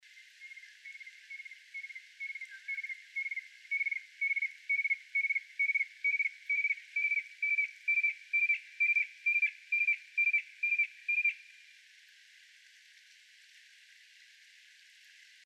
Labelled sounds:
Eared Quetzal (Euptilotis neoxenus)
- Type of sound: song
- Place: Cerro Cinco Millas, near Madera, Chihuahua, Mexico
- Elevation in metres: 2300
- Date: 2013-08-10 08:52
- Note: 7th recording of this individual; RPB